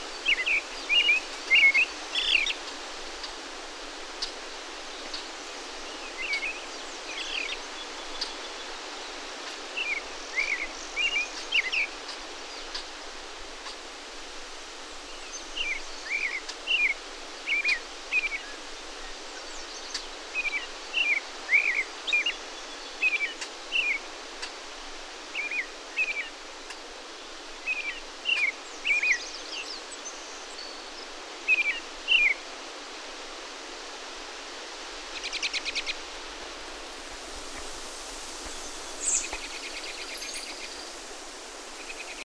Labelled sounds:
American Robin (Turdus migratorius)